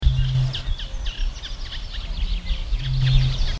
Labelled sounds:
Eurasian Bittern (Botaurus stellaris)
- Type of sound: call
- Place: Ässon, Örebro County, Sweden
- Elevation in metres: 20
- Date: 2019-05-19 16:00